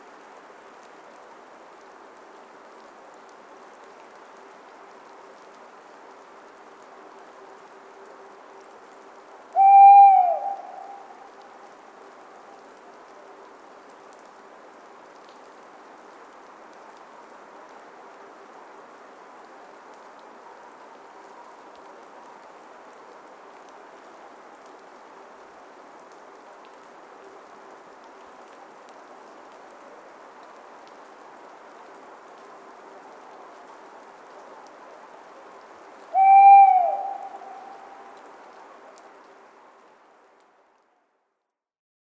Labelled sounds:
Tawny Owl (Strix aluco)
- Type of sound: song